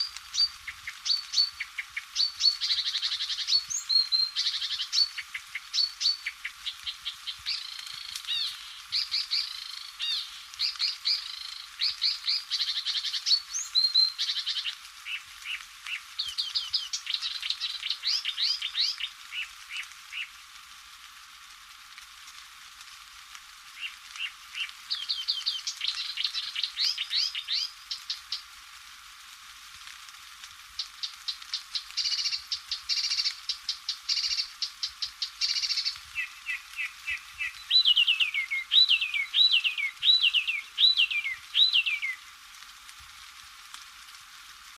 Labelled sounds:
Marsh Warbler (Acrocephalus palustris)
- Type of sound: song